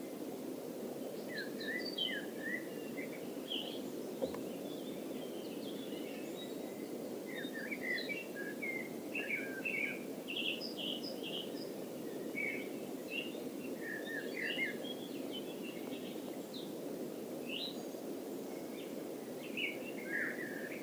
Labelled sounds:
Common Blackbird (Turdus merula)
- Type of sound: song